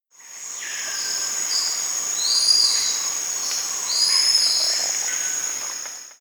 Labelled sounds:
Double-toothed Kite (Harpagus bidentatus)
- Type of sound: call
- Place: Roura, Montagne des Chevaux, French Guiana
- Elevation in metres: 110
- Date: 2020-01-01 10:30